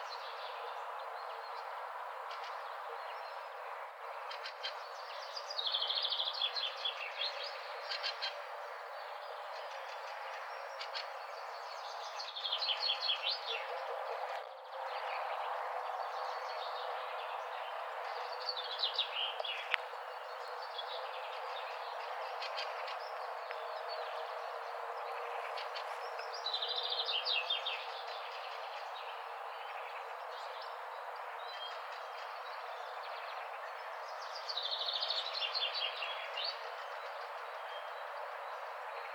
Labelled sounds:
Common Chaffinch (Fringilla coelebs)
- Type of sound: song